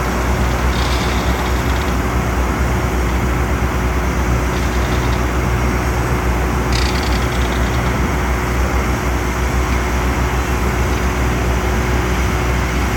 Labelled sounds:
Belted Kingfisher (Megaceryle alcyon)
- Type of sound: call
- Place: Mountain Lake, Presidio, San Francisco County, California, United States
- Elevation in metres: 40
- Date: 2021-08-30 18:00
- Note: Two Belted Kingfishers were chasing each other on Mountain Lake - not sure if they were females or immature. This audio clip was recorded from a distance across the lake with a mobile phone on a clear evening. Photos taken during the recording can be found on my iNaturalist observation